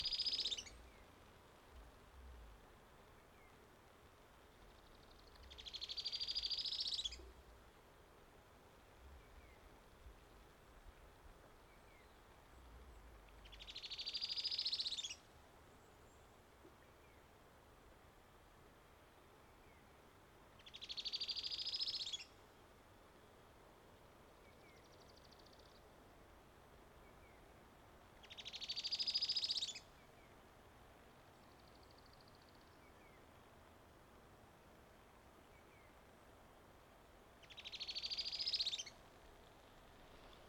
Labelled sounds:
Black-throated Thistletail (Asthenes harterti)
- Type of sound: song
- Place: Corani Aqueduct Road, Cochabamba, Bolivia
- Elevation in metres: 2600
- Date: 2021-04-07 08:08